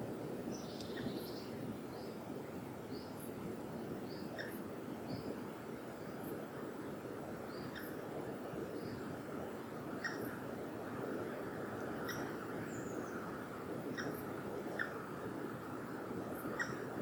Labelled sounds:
Grey-headed Woodpecker (Picus canus)